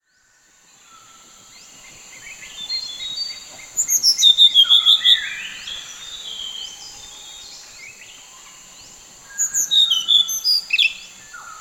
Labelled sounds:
Blue-throated Blue Flycatcher (Cyornis rubeculoides)
- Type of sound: call, song
- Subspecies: dialilaemus
- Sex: male
- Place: Song Thai (Maharaj), Thung Yai Naresuan Wildlife Sanctuary, Thailand
- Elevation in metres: 480
- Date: 2015-04-13 07:30
- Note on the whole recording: Same individual as XC236786, XC236787, XC236792. Lack of obvious orange notch on blue throat but can be discerned in photos. Chest pattern and flanks resemble Tickell's with clear straight demarcation and lack of obvious orange flanks